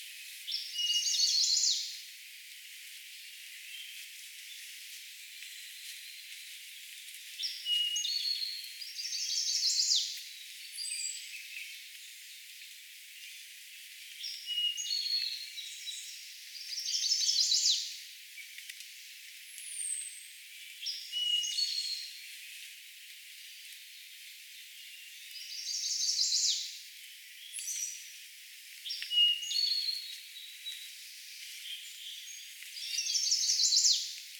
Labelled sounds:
Chestnut-sided Warbler (Setophaga pensylvanica)
- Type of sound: song
- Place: Hopewell Township, Mercer County, New Jersey, United States
- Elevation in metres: 40
- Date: 2022-05-27 08:30